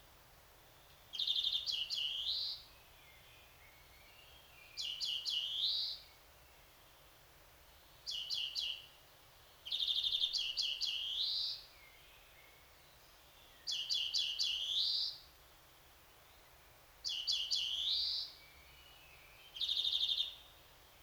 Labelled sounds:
European Greenfinch (Chloris chloris)
- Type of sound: song